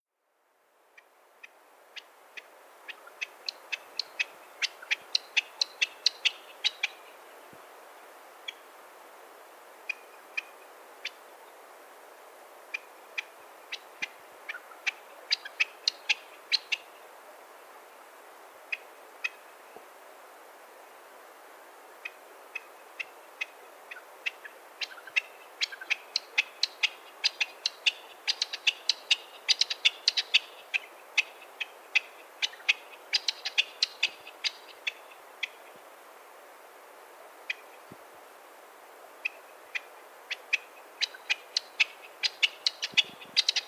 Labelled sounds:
Rock Partridge (Alectoris graeca)
- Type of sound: song
- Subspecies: saxatilis
- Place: Därstetten, Niedersimmental, Bern, Switzerland
- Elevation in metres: 1900
- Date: 2018-05-25 09:10